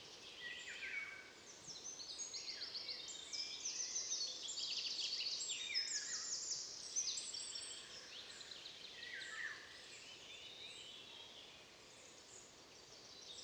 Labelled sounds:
Eurasian Golden Oriole (Oriolus oriolus)
- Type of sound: song
- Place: Les Bréviaires, Yvelines, Île-de-France, France
- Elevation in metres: 170
- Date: 2020-05-22 05:30